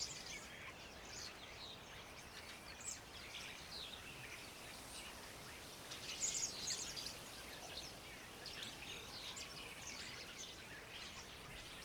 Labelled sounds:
Common Starling (Sturnus vulgaris)
- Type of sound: call